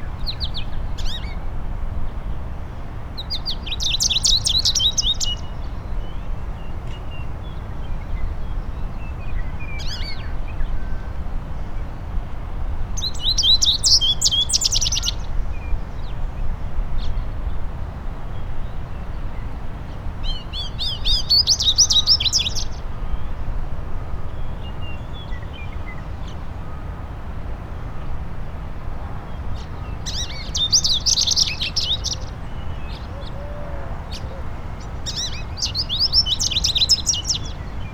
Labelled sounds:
American Goldfinch (Spinus tristis)
- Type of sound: song